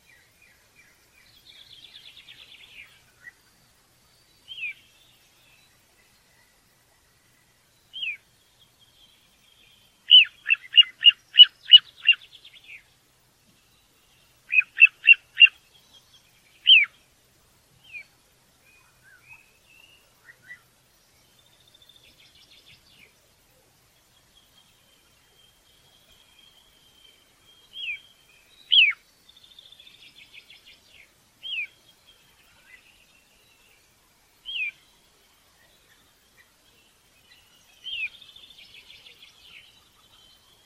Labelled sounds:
Little Ringed Plover (Charadrius dubius)